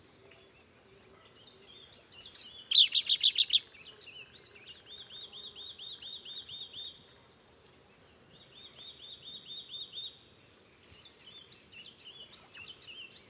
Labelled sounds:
Red-billed Tyrannulet (Zimmerius cinereicapilla)
- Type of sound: song
- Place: Waqanki Lodge, Peru
- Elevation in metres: 1000
- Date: 2022-11-12 09:30